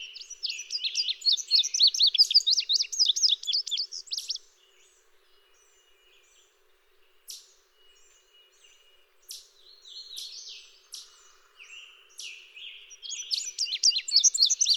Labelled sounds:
Indigo Bunting (Passerina cyanea)
- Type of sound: song